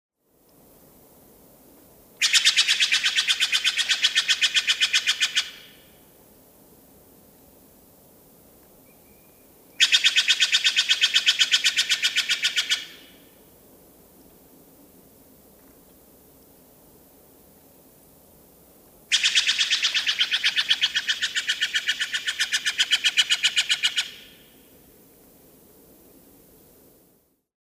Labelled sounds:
Steller's Jay (Cyanocitta stelleri)
- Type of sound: call
- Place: Mount Laguna, Noble Canyon trail, San Diego County, California, United States
- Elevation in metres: 1700
- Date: 2017-02-08 09:11